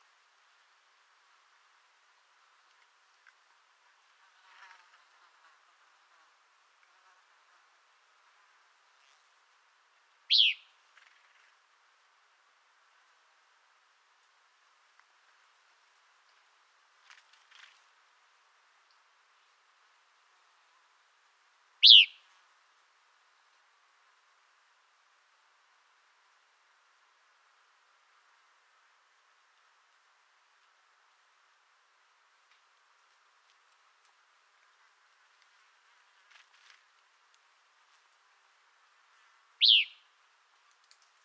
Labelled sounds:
Mountain Elaenia (Elaenia frantzii)
- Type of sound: call